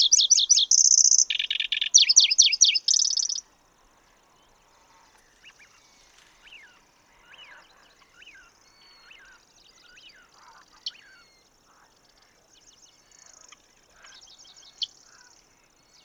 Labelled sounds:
Pallas's Grasshopper Warbler (Helopsaltes certhiola)
- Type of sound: song